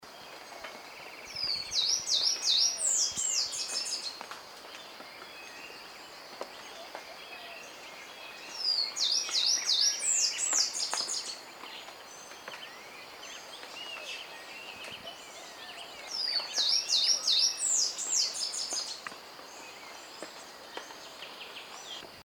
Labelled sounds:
Choco Brushfinch (Atlapetes crassus)
- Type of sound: song
- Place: Reserva Los Cedros, Imbabura, Ecuador
- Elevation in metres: 1400
- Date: 2008-06-21 06:45
- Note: Typical song phrases